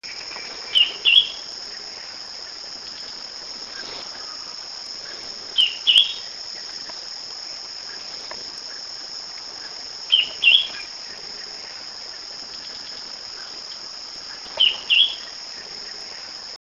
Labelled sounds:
Ferruginous Antbird (Drymophila ferruginea)
- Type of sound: song
- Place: Sitio Veravinha, Juquitiba, São Paulo, Brazil
- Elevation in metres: 630
- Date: 2009-03-11 07:15